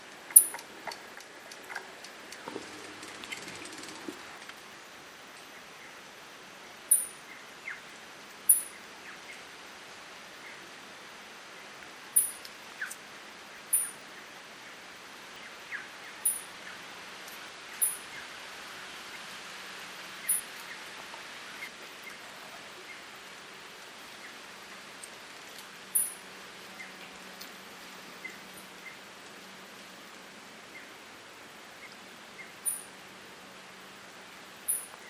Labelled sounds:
Pectoral Sparrow (Arremon taciturnus)
- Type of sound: call
- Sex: male
- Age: adult
- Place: Taquaral de Goiás, Taquaral de Goiás, Goiás, Brazil
- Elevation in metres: 750
- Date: 2022-05-20 9:43